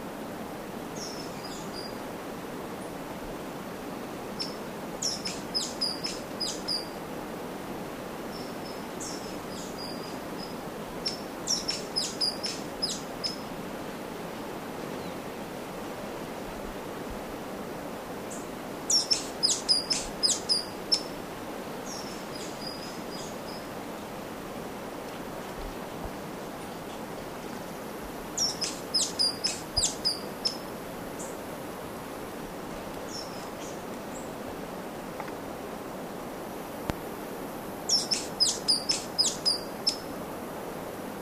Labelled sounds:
Golden-tailed Sapphire (Chrysuronia oenone)
- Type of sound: song